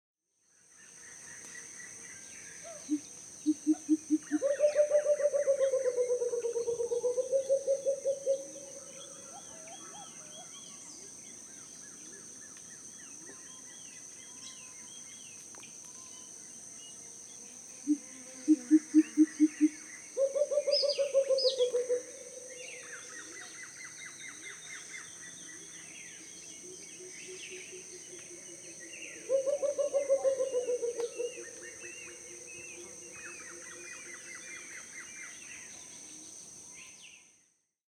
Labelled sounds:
Pheasant Coucal (Centropus phasianinus)
- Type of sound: song
- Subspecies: phasianinus
- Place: Julatten, Mareeba Shire, Queensland, Australia
- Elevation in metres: 460
- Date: 2020-01-15 16:30